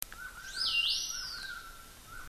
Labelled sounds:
Dusky Piha (Lipaugus fuscocinereus)
- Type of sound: song
- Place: Alto Cantagallos, San Vicente, Yariguies, Santander, 06°49’N, 73°22, Colombia
- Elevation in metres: 2400